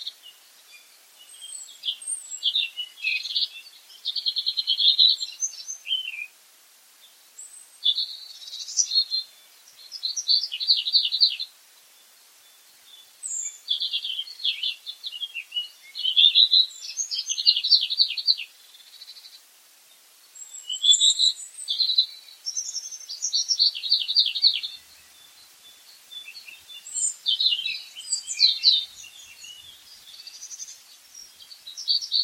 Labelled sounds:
Common Redstart (Phoenicurus phoenicurus)
- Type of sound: song